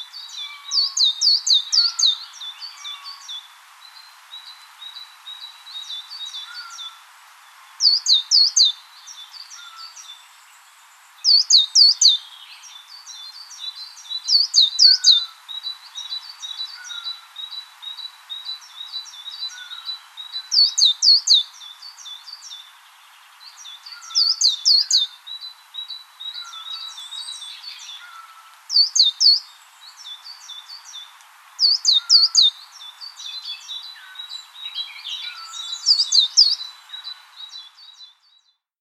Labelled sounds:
Coal Tit (Periparus ater)
- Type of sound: song